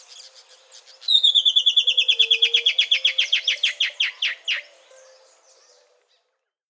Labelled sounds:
White-bellied Antbird (Myrmeciza longipes)
- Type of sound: song
- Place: Mana Dulce, Cundinamarca, Colombia
- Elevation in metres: 380
- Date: 2018-07-22 09:30